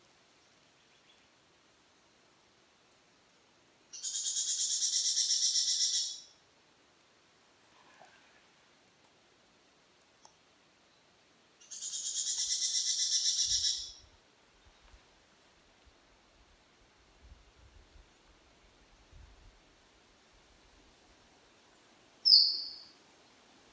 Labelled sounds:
Rufous Scrubbird (Atrichornis rufescens)
- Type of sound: alarm call
- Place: Gloucester Tops, MidCoast Council, New South Wales, Australia
- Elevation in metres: 440
- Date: 2017-10-26 06:45